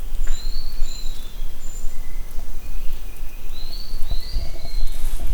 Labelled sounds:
Brown-capped Tyrannulet (Ornithion brunneicapillus)
- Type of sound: song
- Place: Sinai, Darién Province, Panama
- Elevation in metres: 60
- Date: 2019-02-12 09:31